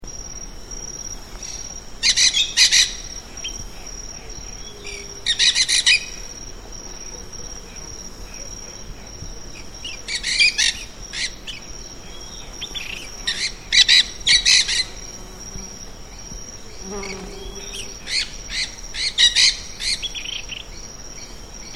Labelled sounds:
Dusky-headed Parakeet (Aratinga weddellii)
- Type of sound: call
- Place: Guus Knijnenburg's Farm, Santa Cruz, Bolivia
- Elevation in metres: 275
- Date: 1994-02-15 8:20
- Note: A party of three